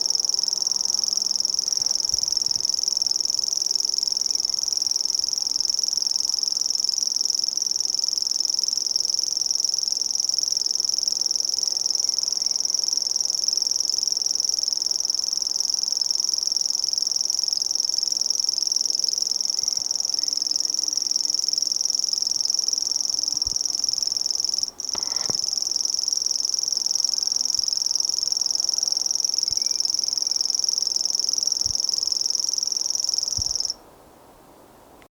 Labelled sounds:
Common Grasshopper Warbler (Locustella naevia)
- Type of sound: song